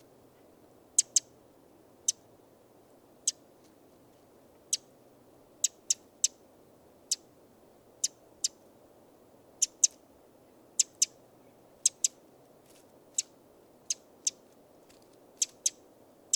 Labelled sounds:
Pacific Wren (Troglodytes pacificus)
- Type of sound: call